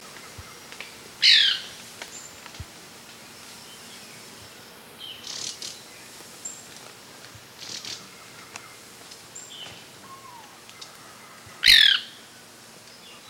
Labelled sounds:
White-bearded Manakin (Manacus manacus)
- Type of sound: call
- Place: El Pauji road, Bolivar, Venezuela
- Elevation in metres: 750
- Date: 2002-07-31 08:30
- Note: ID certainty 100%. (Archiv. tape 156 side B track 19 seq. B)